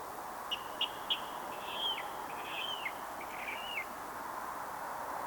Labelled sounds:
Water Rail (Rallus aquaticus)
- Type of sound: Nocturnal, flight call, night migration
- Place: Hov, Uppsala, Uppsala län, Sweden
- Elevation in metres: 30
- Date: 2017-04-30 23:00